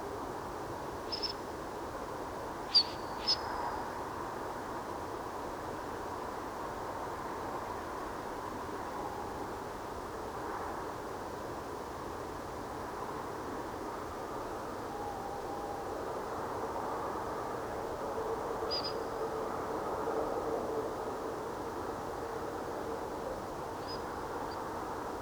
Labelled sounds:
Eurasian Coot (Fulica atra)
- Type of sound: nocturnal flight call
- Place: Forêt de Sénart (near Montgeron), Essonne, Île-de-France, France
- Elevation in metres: 90
- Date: 2021-04-12 02:31
- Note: 1 oiseau en vol nocturne. Les cri aigus